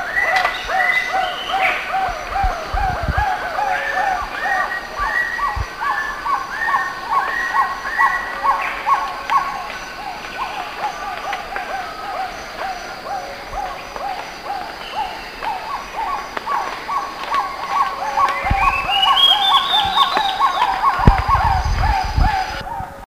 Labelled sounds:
Olivaceous Woodcreeper (Sittasomus griseicapillus)
- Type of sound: song